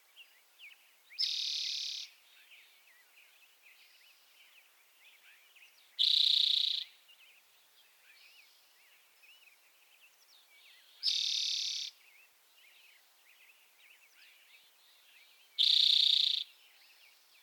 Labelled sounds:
Spotted Towhee (Pipilo maculatus)
- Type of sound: song